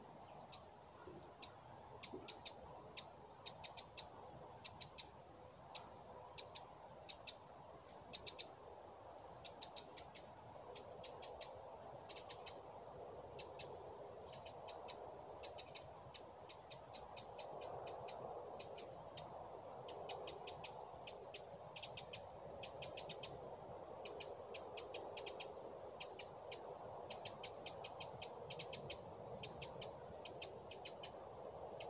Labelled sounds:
Eurasian Wren (Troglodytes troglodytes)
- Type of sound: alarm call
- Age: adult
- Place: Zoljani, Općina Oprisavci, Brodsko-posavska županija, Croatia
- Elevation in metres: 90
- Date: 2021-11-14 12:26
- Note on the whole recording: calling from undergrowth and moving around